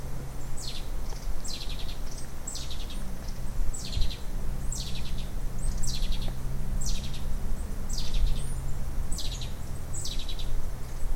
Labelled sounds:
Mountain Wren (Troglodytes solstitialis)
- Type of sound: alarm call
- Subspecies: macrourus
- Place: Paty Trail, Carpish Mountains, Huanuco, Peru
- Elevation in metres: 2300
- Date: 2013-06-23 13:30